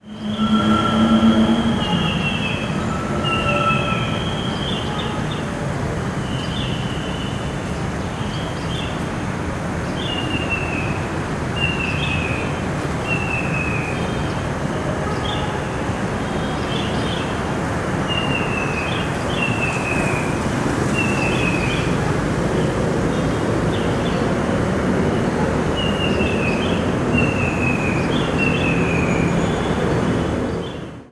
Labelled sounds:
Banded Bay Cuckoo (Cacomantis sonneratii)
- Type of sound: call
- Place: Bogor Botanical Gardens, Bogor, West Java, Indonesia
- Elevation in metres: 280
- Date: 2015-02-05 07:00